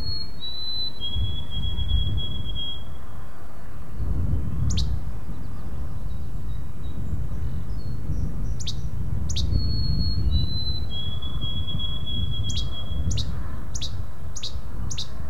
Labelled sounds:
Least Flycatcher (Empidonax minimus)